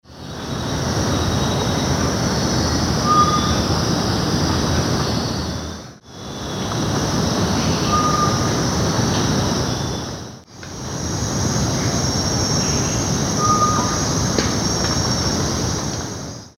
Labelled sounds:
Grey Tinamou (Tinamus tao)
- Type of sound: song
- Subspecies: kleei
- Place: Morona-Santiago: e-slope Cord. de Cutucú: Unnsuants, Ecuador
- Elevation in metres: 1025
- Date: 2002-01-24 18:03